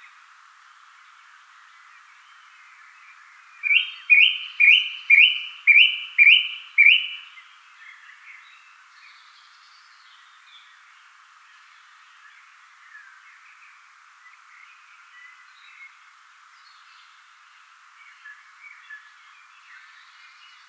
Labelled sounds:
Song Thrush (Turdus philomelos)
- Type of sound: song